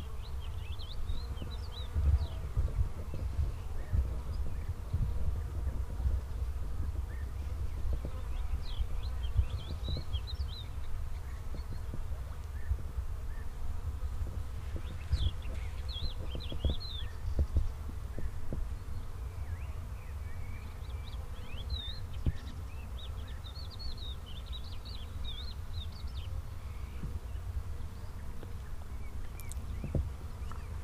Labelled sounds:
Crested Lark (Galerida cristata)
- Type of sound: song